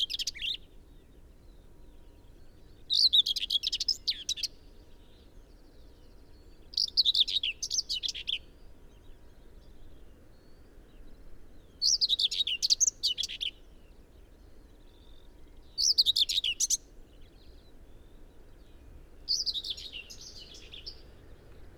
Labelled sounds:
Common Whitethroat (Curruca communis)
- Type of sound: song